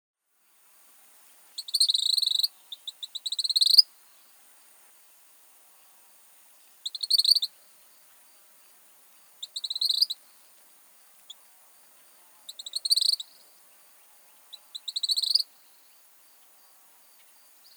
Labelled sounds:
Grey Kingbird (Tyrannus dominicensis)
- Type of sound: call, flight call, song
- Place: Flamingo Campground, Everglades National Park, Florida, United States
- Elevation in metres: 0
- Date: 2014-07-04 09:40
- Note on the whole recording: pair somewhat separate, then they met at about 4:12 in campground with very scattered trees